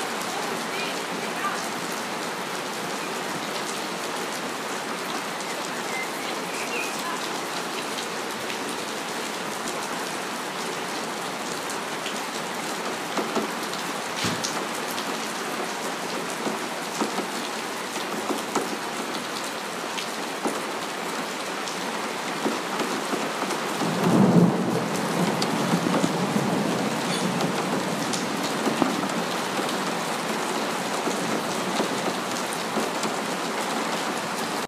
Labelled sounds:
Common Blackbird (Turdus merula)
- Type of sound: song